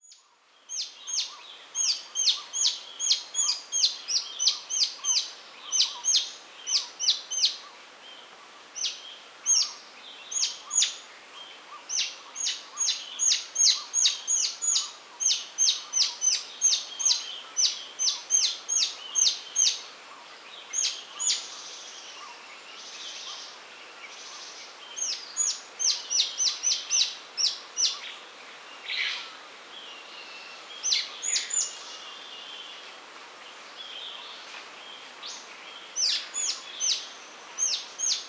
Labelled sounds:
Mountain Bulbul (Ixos mcclellandii)
- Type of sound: call
- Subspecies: tickelli
- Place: Doi Pha Hom Pok National Park (Doi Lang East), Thailand
- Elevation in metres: 1800
- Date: 2019-02-18 17:50